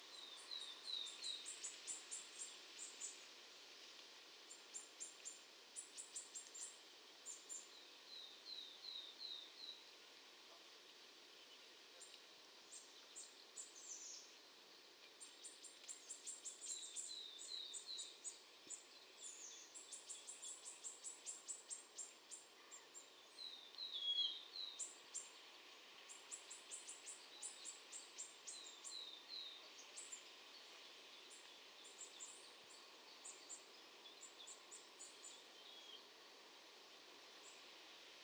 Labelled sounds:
Wood Warbler (Phylloscopus sibilatrix)
- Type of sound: begging call, call
- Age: adult, juvenile
- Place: Tähtvere Parish, Tartu maakond, Estonia
- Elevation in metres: 30
- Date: 2020-07-05 21:00